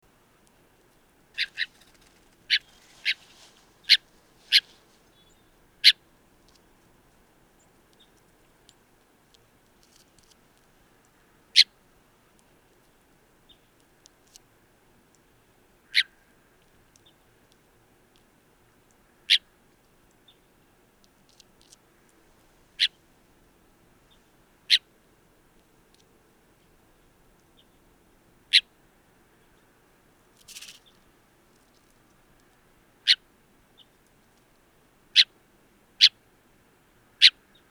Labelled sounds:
Black Rosy Finch (Leucosticte atrata)
- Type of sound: call
- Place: Beartooth Pass, Park Co., Wyoming, United States
- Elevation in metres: 3300
- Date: 2013-07-27 06:30
- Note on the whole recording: natural vocalizations; calls from a male bird near a very recently predated nest. The higher pitched and more complicated calls starting at 1:12 were after the bird went into the former nest and then flew to a nearby rock next to a female bird. Habitat was a cliff and talus slope surrounded by alpine tundra